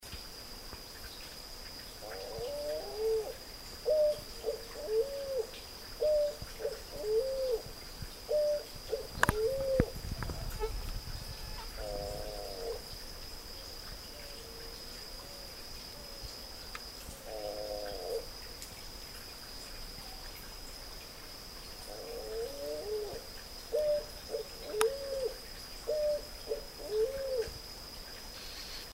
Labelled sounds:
Picazuro Pigeon (Patagioenas picazuro)
- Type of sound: song
- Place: Araçoiaba da Serra, São Paulo, Brazil
- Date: 2001-07-05